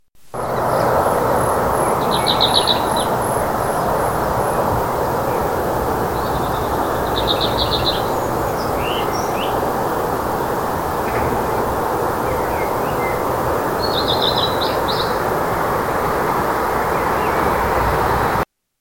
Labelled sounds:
Common Redstart (Phoenicurus phoenicurus)
- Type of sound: song
- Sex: male
- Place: Björklövsvägen, Tidaholm Municipality, Västra Götalands län, Sweden
- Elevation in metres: 140
- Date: 2023-04-21 07:00